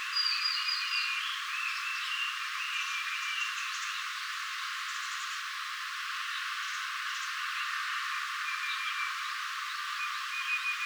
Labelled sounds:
Rufous-capped Babbler (Cyanoderma ruficeps)
- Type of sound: song